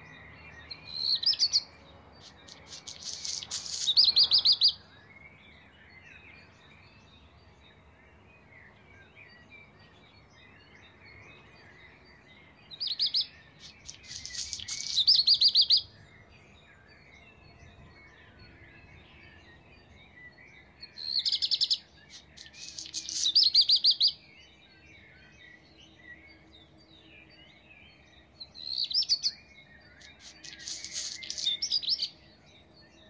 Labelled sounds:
Black Redstart (Phoenicurus ochruros)
- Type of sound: song